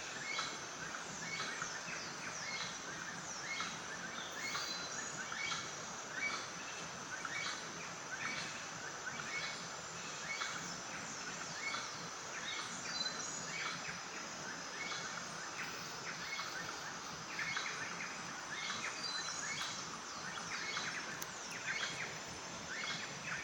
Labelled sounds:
Grey-headed Chachalaca (Ortalis cinereiceps)
- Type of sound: alarm call